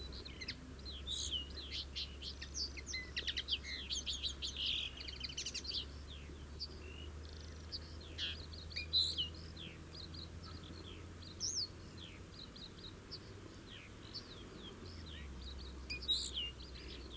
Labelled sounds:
Common Linnet (Linaria cannabina)
- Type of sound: song